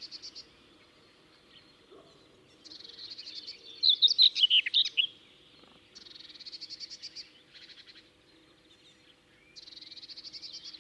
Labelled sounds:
Common Whitethroat (Curruca communis)
- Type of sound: song